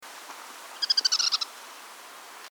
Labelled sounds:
Brown-throated Martin (Riparia paludicola)
- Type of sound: flight call
- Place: Bemenavika, Madagascar
- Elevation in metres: 1700
- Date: 2019-08-15